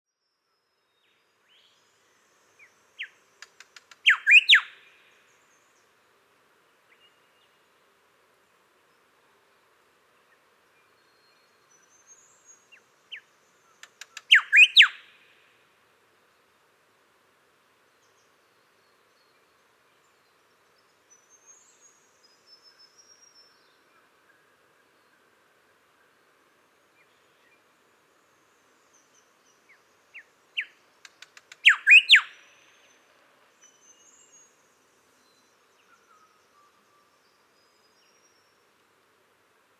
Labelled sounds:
Grey Shrikethrush (Colluricincla harmonica)
- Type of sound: song
- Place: Latrobe, Latrobe Council, Tasmania, Australia
- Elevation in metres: 10
- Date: 2019-10-03 09:00